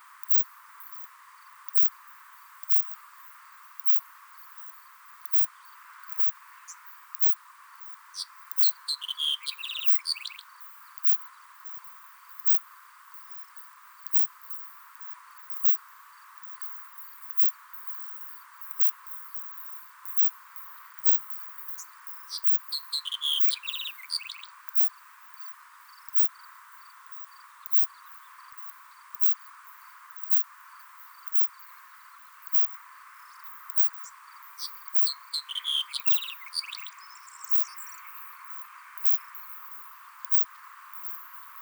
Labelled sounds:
Black-headed Bunting (Emberiza melanocephala)